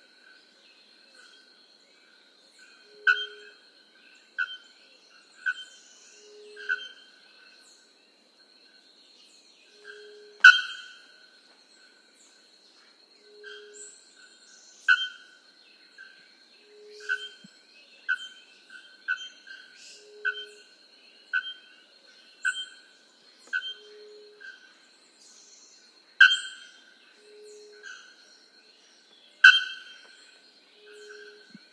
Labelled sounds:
Bare-throated Bellbird (Procnias nudicollis)
- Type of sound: song